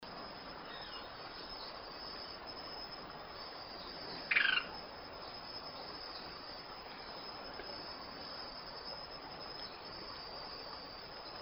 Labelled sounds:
Rusty-fronted Tody-Flycatcher (Poecilotriccus latirostris)
- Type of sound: song
- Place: Finca San Jorge, Morelia/Caquetá, Colombia
- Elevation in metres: 240
- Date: 2020-09-25 16:30